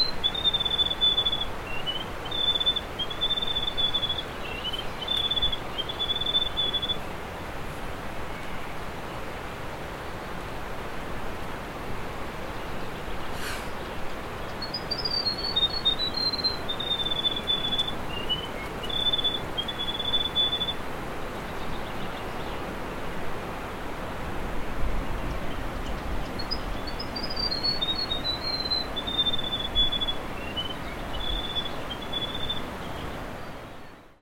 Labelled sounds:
Grey Gerygone (Gerygone igata)
- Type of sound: song